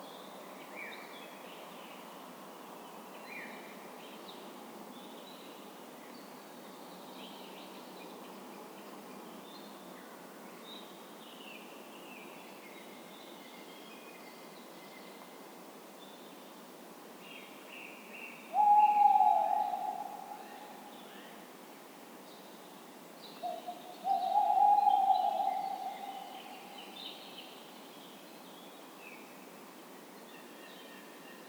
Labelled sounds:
Tawny Owl (Strix aluco)
- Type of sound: song